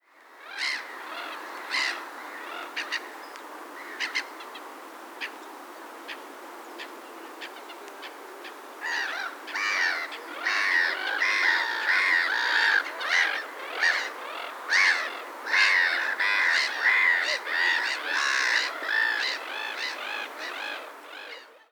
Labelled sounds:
Black-headed Gull (Chroicocephalus ridibundus)
- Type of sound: call, flight call
- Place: Tychy, Tychy, śląskie, Poland
- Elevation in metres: 260
- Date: 2020-03-07 13:17
- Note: City park with ponds, high pass filter 300 Hz 48 dB, ZOOM H1n